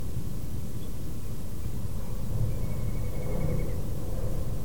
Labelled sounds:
Little Grebe (Tachybaptus ruficollis)
- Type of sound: flight call, nocturnal flight call
- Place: Great Britain (near Hunmanby), North Yorkshire, England, United Kingdom
- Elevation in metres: 60
- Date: 2021-05-29 02:05